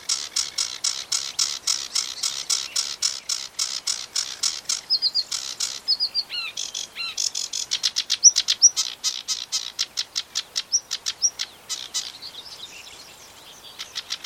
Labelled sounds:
Sedge Warbler (Acrocephalus schoenobaenus)
- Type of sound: song